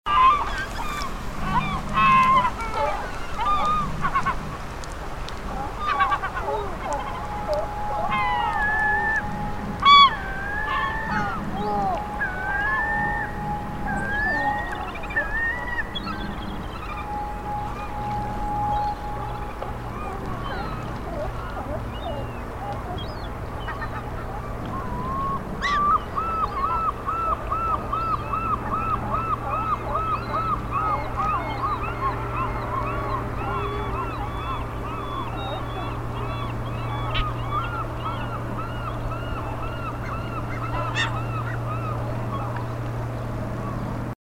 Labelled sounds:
Glaucous-winged Gull (Larus glaucescens)
- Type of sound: call
- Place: Rocky Point Bird Observatory, Metchosin, Vancouver Island, BC, Canada
- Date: 2012-08-13 06:39